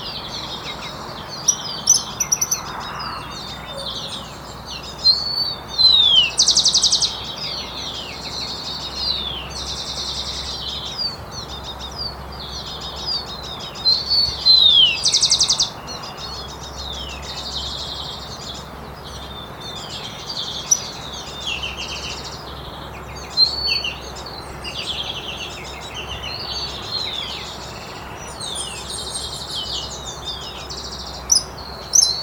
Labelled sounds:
Cattle Tyrant (Machetornis rixosa)
- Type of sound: song